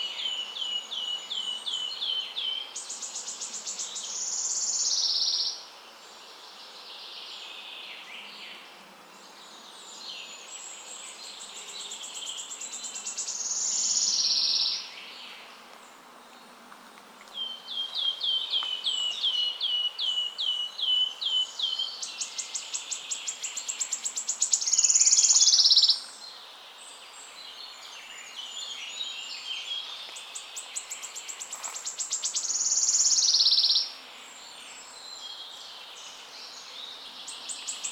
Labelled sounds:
Wood Warbler (Phylloscopus sibilatrix)
- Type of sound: song